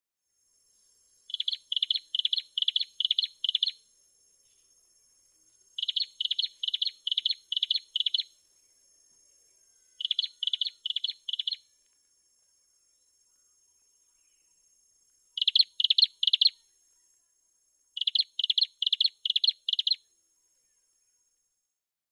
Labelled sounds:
Mountain Masked Apalis (Apalis personata)
- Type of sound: song
- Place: Ruhija, Bwindi Impenetrable Forest, Kisoro, Western Region, Uganda
- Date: 2022-06-28 16:00